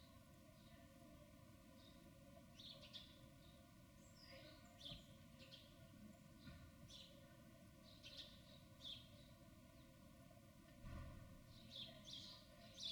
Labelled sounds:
House Sparrow (Passer domesticus)